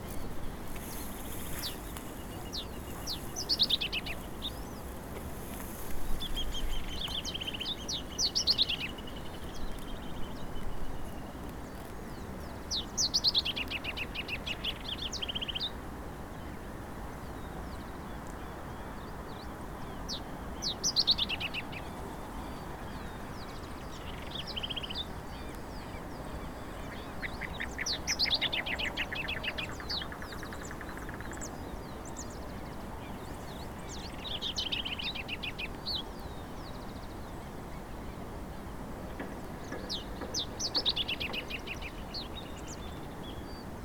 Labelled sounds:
Southern Yellowthroat (Geothlypis velata)
- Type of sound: song
- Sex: male
- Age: adult
- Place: Arroyo Ludueña, Funes, Santa Fe, Argentina
- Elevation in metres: 20
- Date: 2023-10-21 12:21
- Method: in the hand
- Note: Macho realizando una vocalización no tan habitual. mientras se desplazaba por los árboles a distintas alturas (0 a 5mt). Male vocalizing an unusual song. While moving through the trees at different heights (0 to 5m)